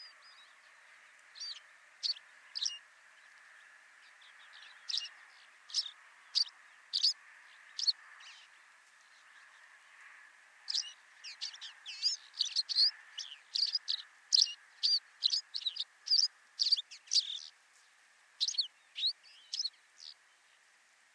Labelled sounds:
Rufous-necked Snowfinch (Pyrgilauda ruficollis)
- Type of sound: song